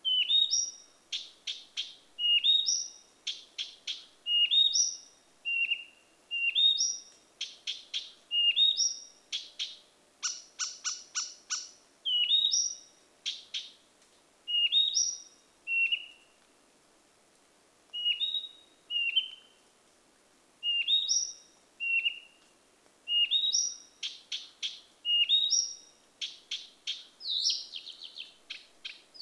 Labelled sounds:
Blyth's Reed Warbler (Acrocephalus dumetorum)